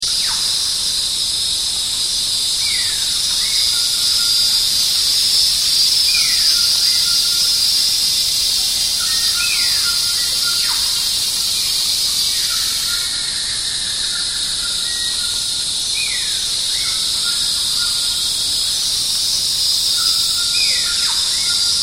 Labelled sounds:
Dusky-tailed Flatbill (Ramphotrigon fuscicauda)
- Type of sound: song
- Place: Sachavacayoc Lodge, Tambopata, Peru
- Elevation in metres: 270
- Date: 2003-09-30 8:00
- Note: same bird as other at Sach.Lodge